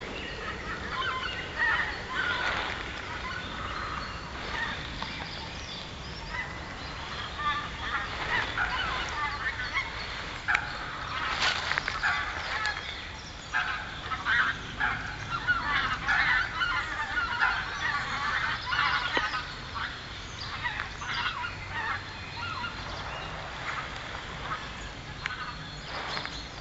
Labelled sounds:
Greater White-fronted Goose (Anser albifrons)
- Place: Alekseevka, Russian Federation
- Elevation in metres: 160
- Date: 2012-04-24
- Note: mixed flock of geese (dominant A. albifrons)